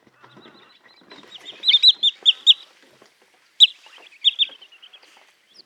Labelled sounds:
Wood Sandpiper (Tringa glareola)
- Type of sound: flight call
- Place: Vauvert, Gard, Occitanie, France
- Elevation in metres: 0
- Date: 2017-07-22 06:30